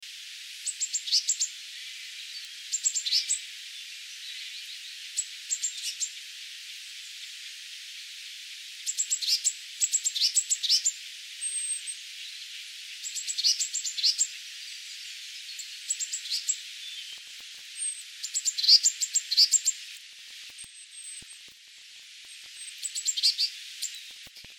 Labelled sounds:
Eurasian Blue Tit (Cyanistes caeruleus)
- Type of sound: call
- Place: Sande, Friesland, Niedersachsen, Sander See, Germany
- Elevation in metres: 3
- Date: 2015-03-12 17:25
- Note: in a willow by the lake, while feeding from sprouts